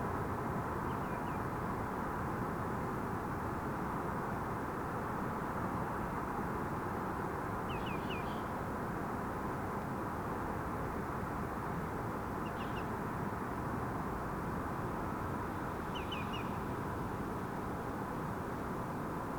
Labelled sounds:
Common Greenshank (Tringa nebularia)
- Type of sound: nocturnal flight call
- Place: Auburn Road Gardens, Ireland
- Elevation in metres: 50
- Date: 2022-11-04 18:31